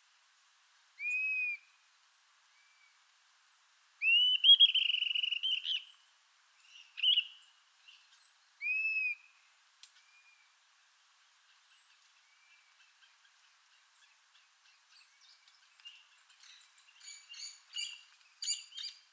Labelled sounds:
Dusky-capped Flycatcher (Myiarchus tuberculifer)